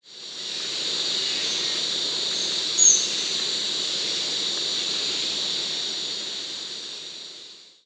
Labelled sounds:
Oriental Dwarf Kingfisher (Ceyx erithaca)
- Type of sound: call
- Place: Borneo Rainforest Lodge, Danum Valley, Sabah, Borneo, Malaysia
- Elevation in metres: 150
- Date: 2013-12-25 15:43